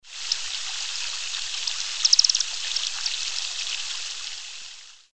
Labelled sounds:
Olrog's Cinclodes (Cinclodes olrogi)
- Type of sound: song
- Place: Quebrada del Condorito, Cordoba, Argentina
- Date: 2007-05-31